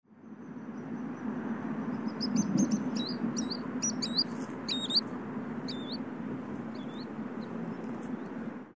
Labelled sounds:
Green Sandpiper (Tringa ochropus)
- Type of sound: flight call
- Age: adult, juvenile
- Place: Beijing, Wenyu river/北京温榆河, China
- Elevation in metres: 100
- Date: 2022-12-25 9:00
- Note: with pcm D100